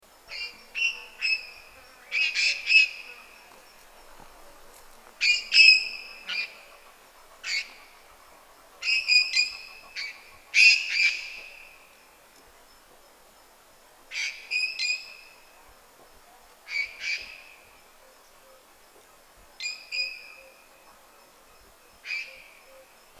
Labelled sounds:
Brown-necked Parrot (Poicephalus fuscicollis)
- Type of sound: call
- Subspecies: suahelicus
- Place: Dzalanyama Forest Reserve, southern access road, Central Region, Malawi
- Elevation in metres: 1200
- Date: 2015-11-26 10:58